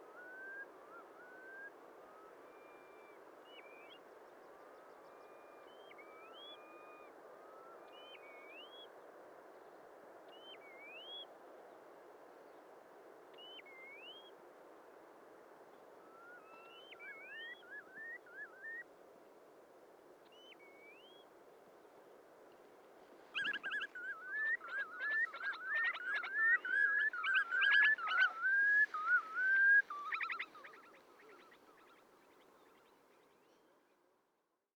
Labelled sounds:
Surfbird (Calidris virgata)
- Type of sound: call